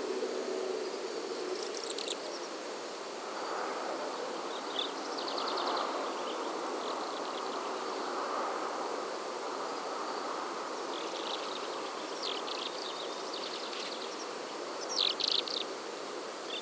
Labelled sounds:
White-rumped Swallow (Tachycineta leucorrhoa)